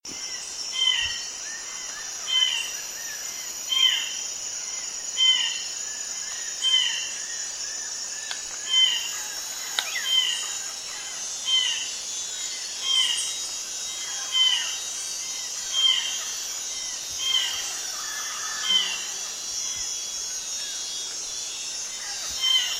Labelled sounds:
Sapphire-rumped Parrotlet (Touit purpuratus)
- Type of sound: song
- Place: Regina, Rivière de la Manaré, French Guiana
- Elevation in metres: 50
- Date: 2019-04-22 07:00
- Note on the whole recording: Perched bird